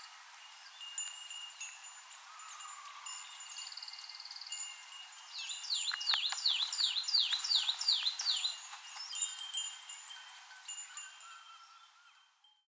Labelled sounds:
Golden-breasted Bunting (Emberiza flaviventris)
- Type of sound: song